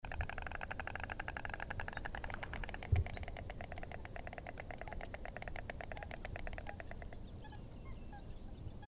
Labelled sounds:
White Stork (Ciconia ciconia)
- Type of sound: song
- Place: Sultan Marshes, Kayseri, Turkey
- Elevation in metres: 1100
- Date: 2018-03-18 11:00